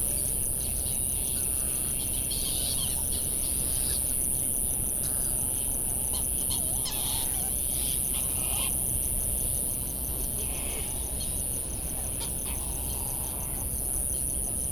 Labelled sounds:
Bonin Petrel (Pterodroma hypoleuca)